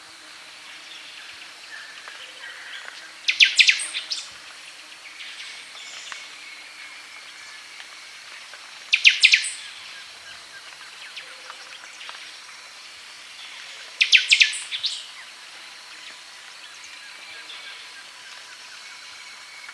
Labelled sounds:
Buffy-fronted Seedeater (Sporophila frontalis)
- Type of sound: song